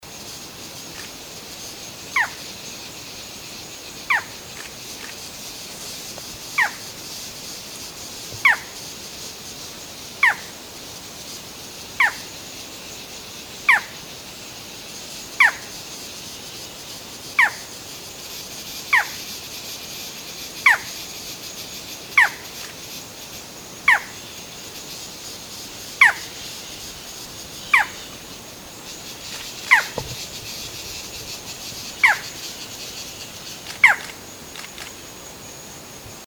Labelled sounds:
Barred Forest Falcon (Micrastur ruficollis)
- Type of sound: call
- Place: Parque Nacional Chaco, Argentina
- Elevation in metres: 80
- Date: 2015-01-03 18:00
- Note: calling in the middle storey